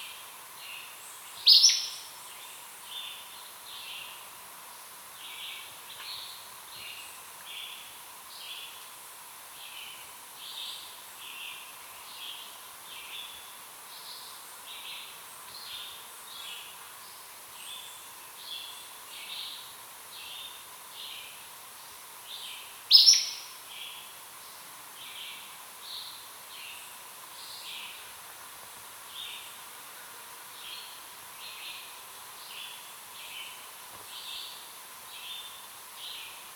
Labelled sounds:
Acadian Flycatcher (Empidonax virescens)